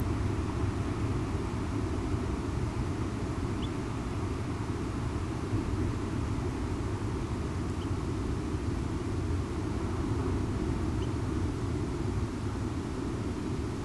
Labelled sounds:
Eurasian Oystercatcher (Haematopus ostralegus)
- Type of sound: nocturnal flight call
- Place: Tory Island, County Donegal, County Donegal, Ireland
- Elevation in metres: 10
- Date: 2021-08-05 03:00